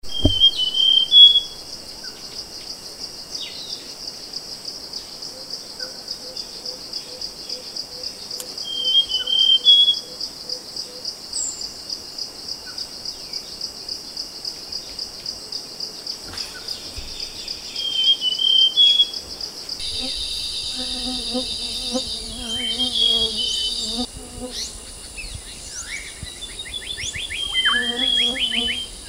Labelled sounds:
Grey Tit-Flycatcher (Myioparus plumbeus)
- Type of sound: song
- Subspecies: plumbeus
- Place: Ashanti Forest Region, Ghana
- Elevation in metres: 100
- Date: 2010-03-05
- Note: One bird recorded twice on the way to the Picathartes site